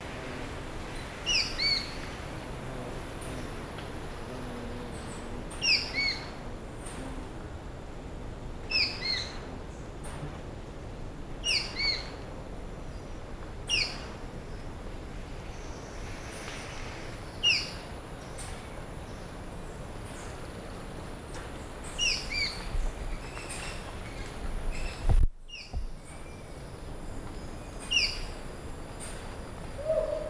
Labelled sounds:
White-flanked Antwren (Myrmotherula axillaris)
- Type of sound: song
- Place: Montaña de los Navas, Tolú, Sucre, Colombia
- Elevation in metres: 40
- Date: 2009-05-13